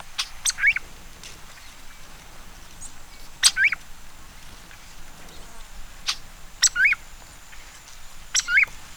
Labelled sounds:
Groove-billed Ani (Crotophaga sulcirostris)
- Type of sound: call
- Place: Spanish Lookout, Cayo District, Belize
- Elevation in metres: 110
- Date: 2023-04-24 17:15